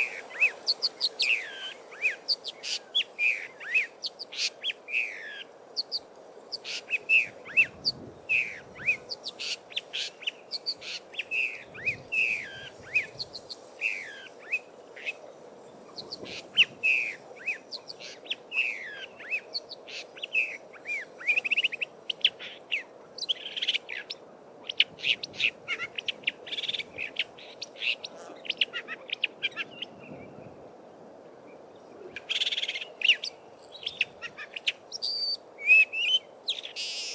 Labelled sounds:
Southern Fiscal (Lanius collaris)